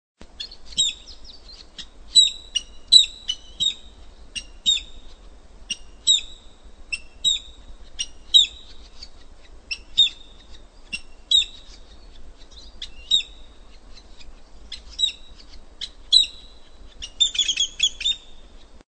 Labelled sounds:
Chilean Flicker (Colaptes pitius)
- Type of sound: song
- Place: Reserva Nacional Altos de Lircay, VII Region., Chile
- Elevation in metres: 1400
- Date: 2003-01-05 00:02